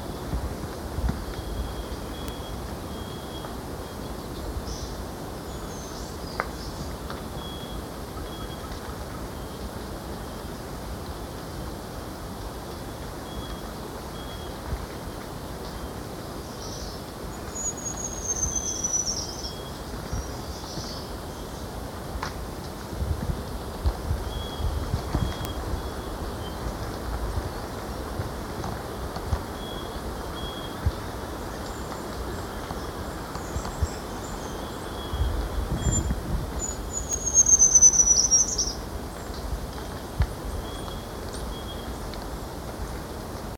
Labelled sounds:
Bluish Flowerpiercer (Diglossa caerulescens)
- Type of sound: song